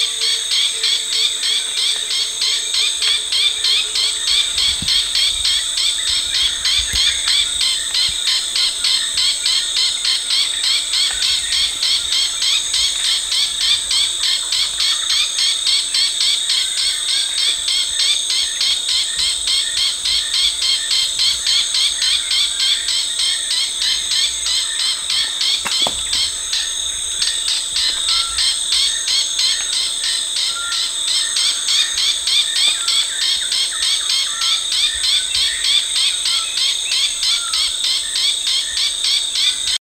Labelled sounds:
Olive Sunbird (Cyanomitra olivacea)
- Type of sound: call